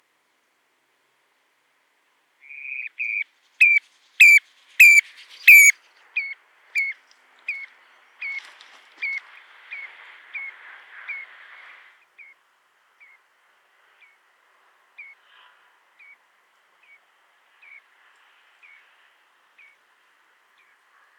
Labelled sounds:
Eurasian Dotterel (Charadrius morinellus)
- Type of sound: alarm call, call, flight call
- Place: Hyères, Var, Provence-Alpes-Côte d'Azur, France
- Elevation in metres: 0
- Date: 2017-08-23 19:00